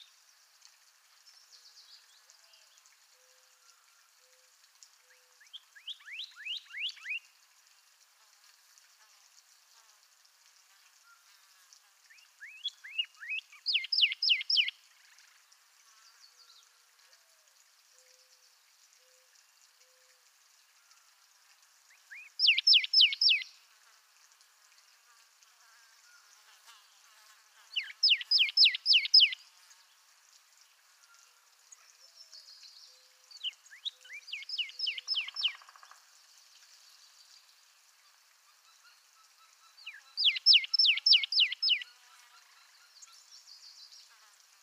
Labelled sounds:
Pyrrhuloxia (Cardinalis sinuatus)
- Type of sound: song